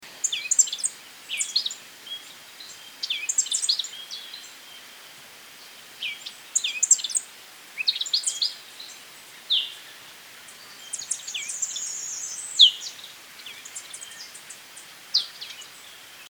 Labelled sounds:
White-vented Euphonia (Euphonia minuta)
- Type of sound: song
- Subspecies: humilis
- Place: Rancho Naturalista, Cartago, Costa Rica
- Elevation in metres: 950
- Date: 2019-02-18